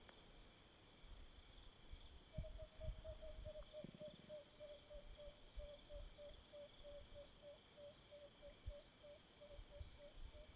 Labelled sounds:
Whiskered Screech Owl (Megascops trichopsis)
- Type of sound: song
- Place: Madera Canyon, Santa Cruz Co., Arizona, United States
- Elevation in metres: 1500
- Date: 2016-07-02 21:45
- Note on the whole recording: Birds calling a couple hours after sundown. Heard from the Amphitheater Parking Area above the Santa Rita Lodge. Recording filtered. One of these birds (the loudest one with the lowest pitch, presumably female) had just given a different song type ("Song type 1" in the Sibley Guide app). See XC326296